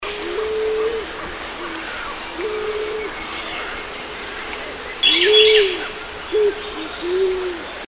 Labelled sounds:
Scaled Pigeon (Patagioenas speciosa)
- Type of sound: song
- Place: Tikal National Park, old airstrip, Peten, Guatemala
- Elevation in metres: 240
- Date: 2013-03-11 08:00